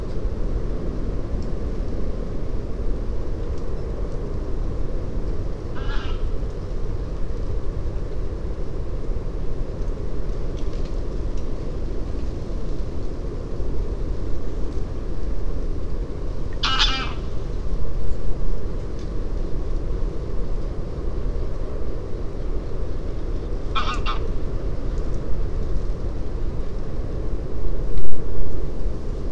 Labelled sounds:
Greylag Goose (Anser anser)
- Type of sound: flight call
- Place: Tacumshin Lake (East End), County Wexford, Ireland
- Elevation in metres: 0
- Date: 2023-01-20 10:00
- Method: in the hand
- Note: Bird flying over the mike. Nocturnal